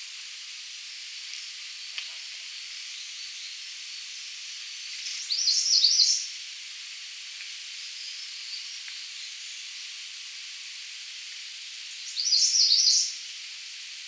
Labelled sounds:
Hainan Leaf Warbler (Phylloscopus hainanus)